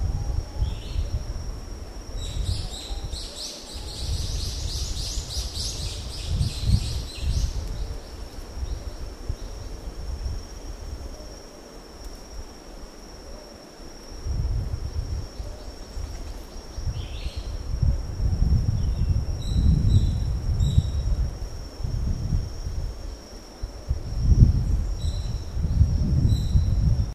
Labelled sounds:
Brown-eared Bulbul (Hypsipetes amaurotis)